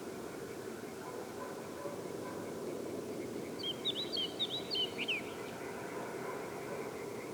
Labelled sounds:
Eurasian Blackcap (Sylvia atricapilla)
- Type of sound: nocturnal flight call
- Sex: male
- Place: Belz, Morbihan, Bretagne, France
- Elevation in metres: 10
- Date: 2020-04-10 02:30
- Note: stroph in flight